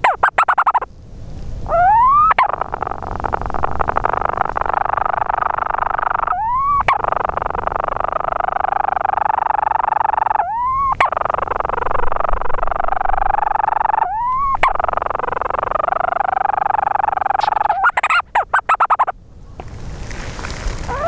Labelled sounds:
Leach's Storm Petrel (Hydrobates leucorhous)
- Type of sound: song